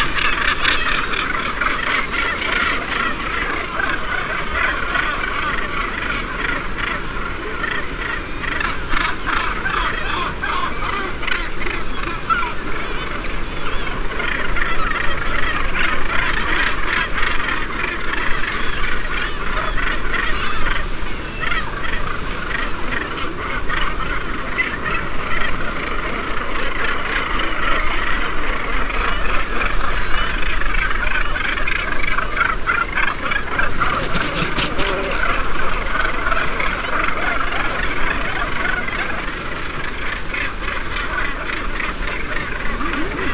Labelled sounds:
Northern Gannet (Morus bassanus)